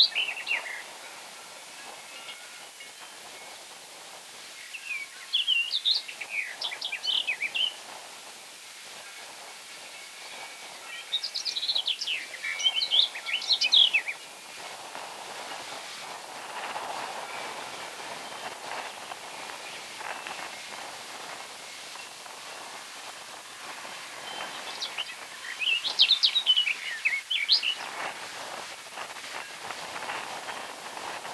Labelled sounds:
Garden Warbler (Sylvia borin)
- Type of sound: song